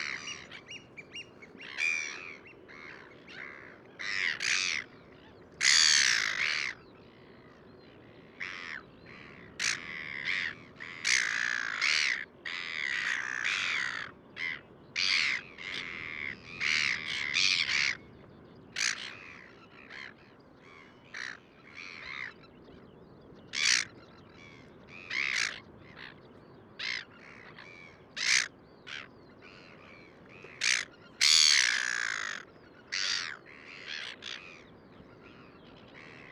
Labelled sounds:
Black-billed Gull (Chroicocephalus bulleri)
- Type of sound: call